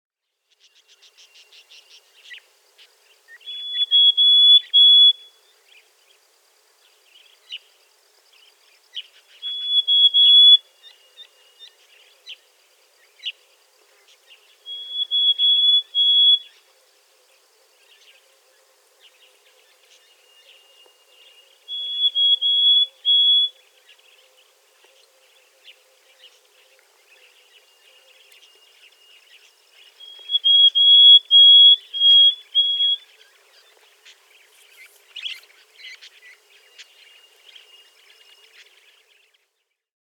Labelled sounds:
Pied Honeyeater (Certhionyx variegatus)
- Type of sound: call, song
- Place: White Cliffs, Central Darling Shire Council, New South Wales, Australia
- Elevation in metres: 160
- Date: 2020-08-24 07:30